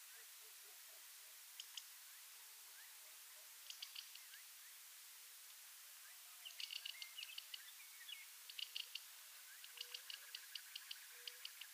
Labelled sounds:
Grey Thrasher (Toxostoma cinereum)
- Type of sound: song